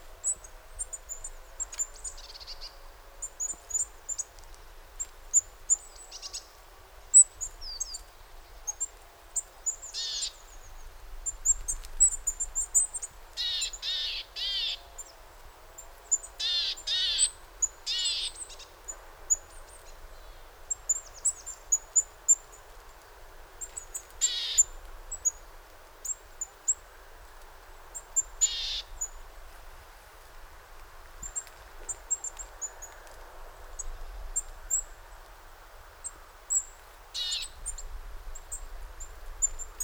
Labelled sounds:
Coal Tit (Periparus ater)
- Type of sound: call